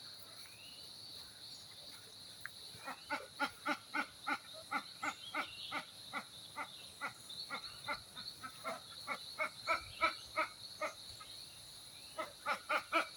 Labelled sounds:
Boat-billed Heron (Cochlearius cochlearius)
- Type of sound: song
- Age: adult
- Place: El Valle de Antón, Coclé Province, Panama
- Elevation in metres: 600
- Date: 2022-05-03 07:29